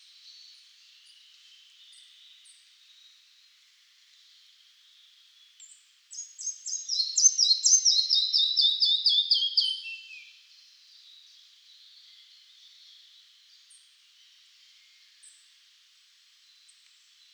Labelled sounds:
Red-breasted Flycatcher (Ficedula parva)